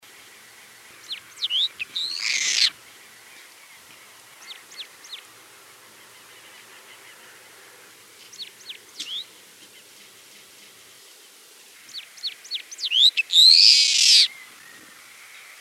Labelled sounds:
Long-tailed Meadowlark (Leistes loyca)
- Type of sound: song, subsong
- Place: Ataliva Roca, Santa Rosa, La Pampa, Argentina
- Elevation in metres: 210
- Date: 2018-07-15 13:00
- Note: DCB 748-18